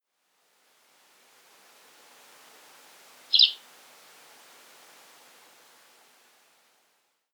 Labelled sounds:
Eurasian Skylark (Alauda arvensis)
- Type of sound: flight call, nocturnal flight call
- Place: Arnhem, Arnhem, Gelderland, Netherlands
- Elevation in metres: 10
- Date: 2016-10-31 02:41